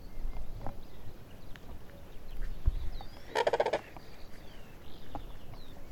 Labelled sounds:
Common Crane (Grus grus)
- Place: Altmarkkreis Salzwedel (near Klötze), Sachsen-Anhalt, Germany
- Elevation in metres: 60
- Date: 2021-05-03 07:05
- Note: Olympus LS-P2 - recording not modified. Bird flying over very closely. Recorded in wetlands, the so called "Drömling"